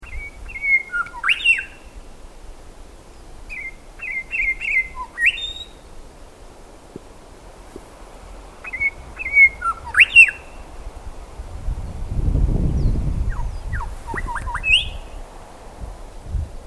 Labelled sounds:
Grey Shrikethrush (Colluricincla harmonica)
- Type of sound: song
- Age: adult
- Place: Mungo Camping Ground (near Mungo), Balranald Shire Council, New South Wales, Australia
- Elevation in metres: 90
- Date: 2003-09-03 08:00
- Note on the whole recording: Circuit walk from campground. Recorded with Sony Minidisc MZ-R700; fed via iMic to Imac G4 set for aiff format; normalized, converted to mp3